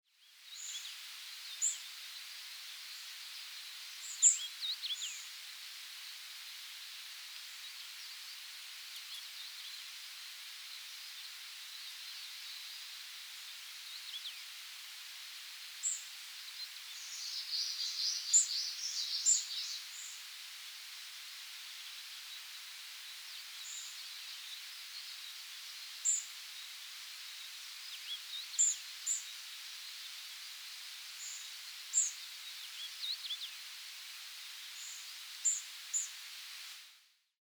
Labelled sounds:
Tree Pipit (Anthus trivialis)
- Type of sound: call
- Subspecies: trivialis
- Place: Berel, Altai, Kazakhstan
- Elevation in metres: 1200
- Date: 2013-07-04 16:00
- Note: Call of perched birds